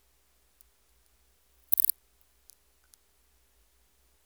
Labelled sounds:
Pholidoptera littoralis
- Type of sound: calling song
- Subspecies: littoralis
- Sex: male
- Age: adult
- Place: Trieste, 1km E S.Barbara, Italy
- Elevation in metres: 150
- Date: 1995-06-14
- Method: studio recording
- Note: Individual: 2, mic att., digital copy, 25,6°C, setting:3,5, social: m